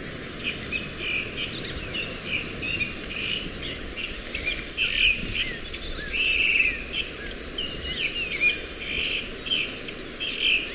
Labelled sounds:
Long-tailed Thrush (Zoothera dixoni)
- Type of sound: song